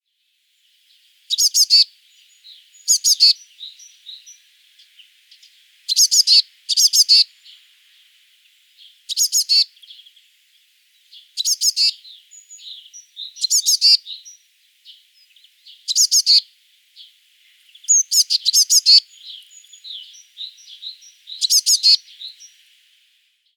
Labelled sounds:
Eurasian Blue Tit (Cyanistes caeruleus)
- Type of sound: call
- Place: Heide-Ruesdorf, Dithmarschen, Schleswig-Holstein, Germany
- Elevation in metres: 7
- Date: 2011-04-04